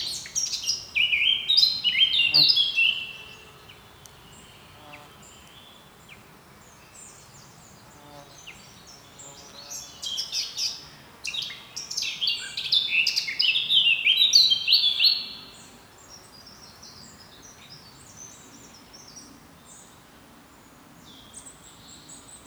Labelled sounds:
Eurasian Blackcap (Sylvia atricapilla)
- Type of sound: song